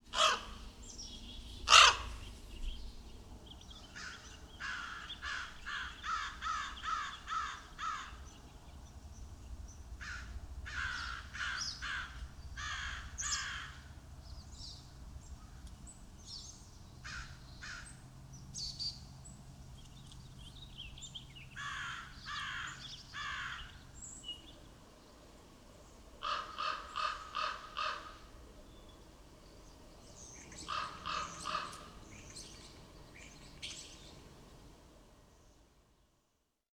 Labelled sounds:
American Crow (Corvus brachyrhynchos)
- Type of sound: call
- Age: adult
- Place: Dogwood Park (near Golden), Columbia-Shuswap, British Columbia, Canada
- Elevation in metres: 800
- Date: 2019-08-21 11:00
- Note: Homemade parabolic using EM172s. In backyard